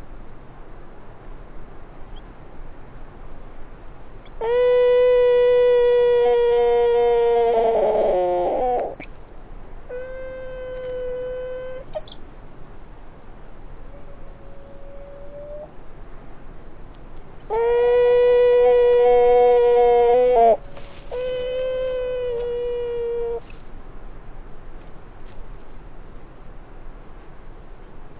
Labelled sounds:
Magenta Petrel (Pterodroma magentae)
- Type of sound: call